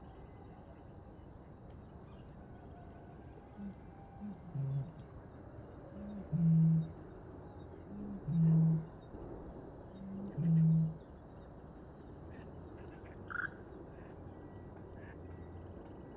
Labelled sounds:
Eurasian Bittern (Botaurus stellaris)
- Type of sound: song